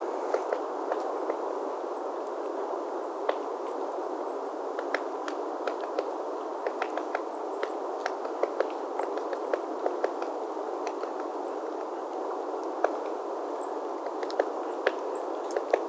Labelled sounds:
Great Spotted Woodpecker (Dendrocopos major)
- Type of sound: 'pecking'
- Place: Augsburg, Siebentischwald, east Siebenbrunner Quellflur, Germany
- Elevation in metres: 500
- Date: 2014-10-30 10:30
- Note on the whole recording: in mixed forset - background: "Coal Tit - quiet contact call"